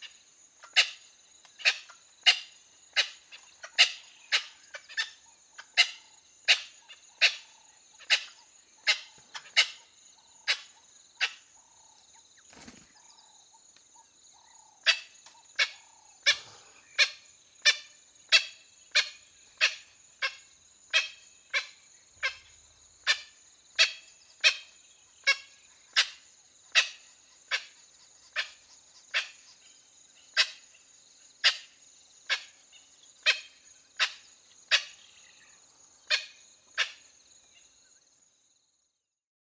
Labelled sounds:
Natal Spurfowl (Pternistis natalensis)
- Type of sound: call